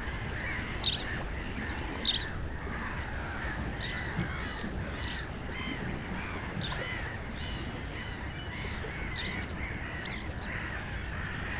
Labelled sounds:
White Wagtail (Motacilla alba)